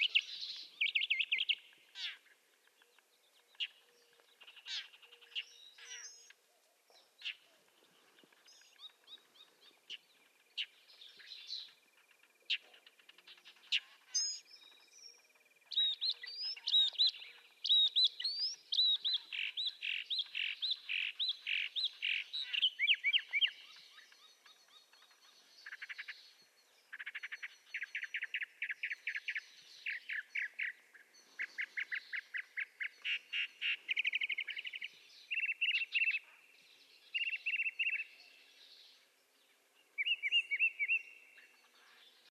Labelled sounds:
Northern Mockingbird (Mimus polyglottos)
- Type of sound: song